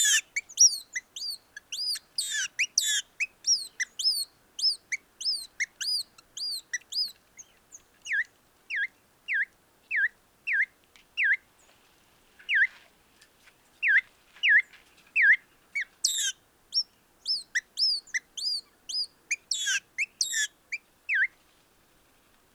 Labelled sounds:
Black-chested Mountain Tanager (Cnemathraupis eximia)
- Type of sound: song